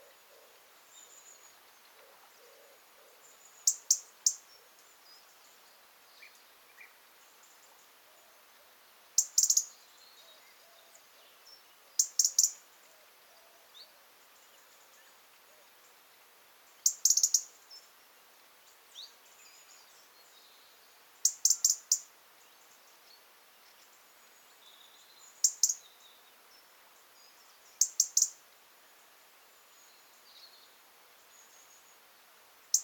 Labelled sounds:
European Robin (Erithacus rubecula)
- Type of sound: call